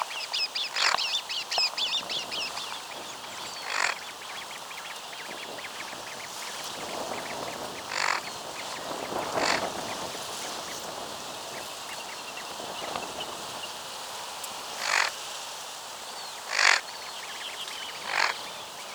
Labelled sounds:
Eurasian Wigeon (Mareca penelope)
- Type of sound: call
- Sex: female
- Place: Northeastern Region, Iceland
- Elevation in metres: 40
- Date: 2018-07-27 06:00